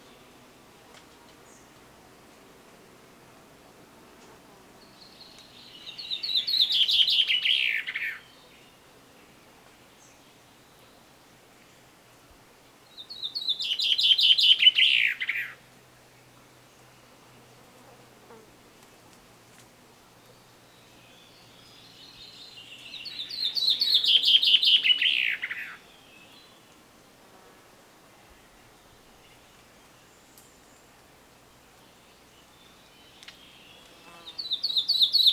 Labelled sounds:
Common Chaffinch (Fringilla coelebs)
- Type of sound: song